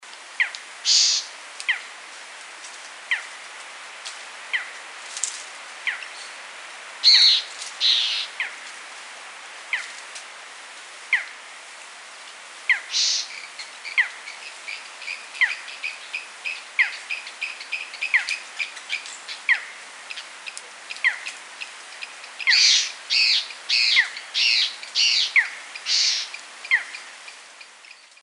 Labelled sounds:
Bertoni's Antbird (Drymophila rubricollis)
- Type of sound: call
- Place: Itatiaia National Park. Rio Maromba trail, Brazil
- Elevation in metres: 1500
- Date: 1998-06-28 08:36
- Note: Maromba ('Jeep') trail. Montane forest